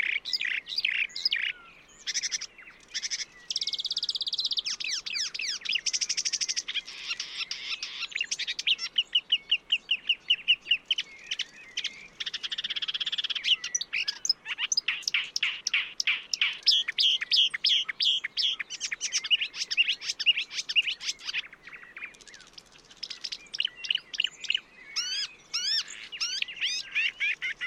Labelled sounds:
Marsh Warbler (Acrocephalus palustris)
- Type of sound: song